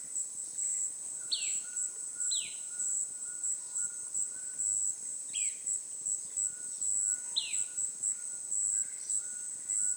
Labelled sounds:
Golden-headed Manakin (Ceratopipra erythrocephala)
- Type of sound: call
- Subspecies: erythrocephala
- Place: Manacapuru, Amazonas, Brazil
- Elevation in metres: 40
- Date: 2019-08-12 16:30